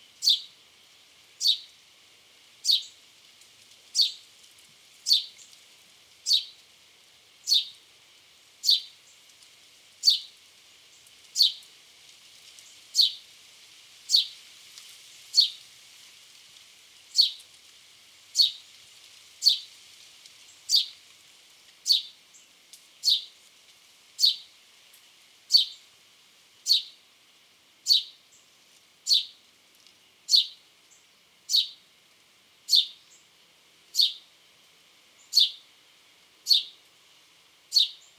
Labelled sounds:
House Sparrow (Passer domesticus)
- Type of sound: call